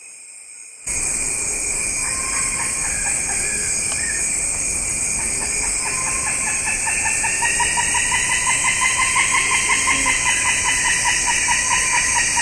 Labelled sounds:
Invisible Rail (Habroptila wallacii)
- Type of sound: alarm call